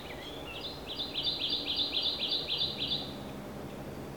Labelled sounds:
Kentucky Warbler (Geothlypis formosa)
- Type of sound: song
- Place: Falmouth, Barnstable County, Massachusetts, United States
- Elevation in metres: 40
- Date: 2016-05-28 09:00
- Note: Male Kentucky Warbler calling from mid/upper level of dense/mixed woodland area. Southern Beebe Woods near Otter Marsh and Peterson Farm. Audio snagged from video file